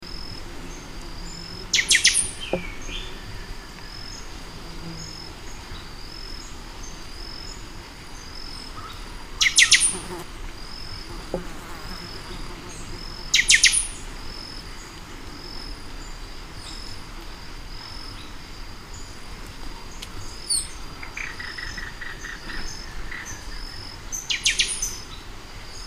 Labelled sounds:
Buffy-fronted Seedeater (Sporophila frontalis)
- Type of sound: song
- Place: Parque Estadual Intervales. Barra Grande, Brazil
- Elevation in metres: 900
- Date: 2002-08-12 10:29
- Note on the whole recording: montane forest edge - high up in bamboo